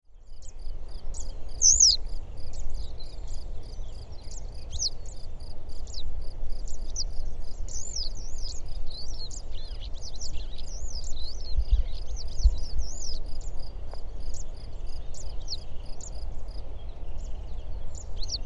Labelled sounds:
Western Yellow Wagtail (Motacilla flava)
- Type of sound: call, song
- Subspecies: iberiae
- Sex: female, male
- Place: Lagoa das Xarfas, Louro, Muros, Galicia, Spain
- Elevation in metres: 0
- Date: 2023-04-30 10:30